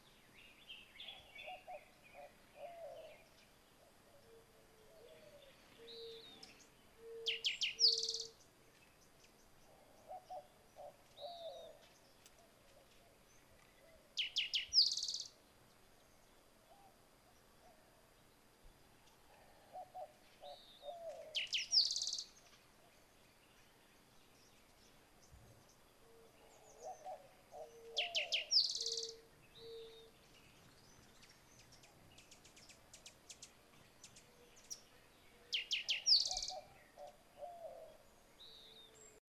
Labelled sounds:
Spotted Towhee (Pipilo maculatus)
- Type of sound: song